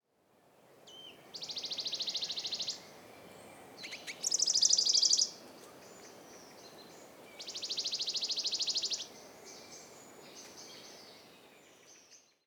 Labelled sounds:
Wood Warbler (Phylloscopus sibilatrix)
- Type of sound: call, flight call, song, song in flight
- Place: Tychy, Mikołów County, śląskie, Poland
- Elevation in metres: 300
- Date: 2021-05-11 20:20
- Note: Deciduous forest, ME 66, Tascam DR-100 MK III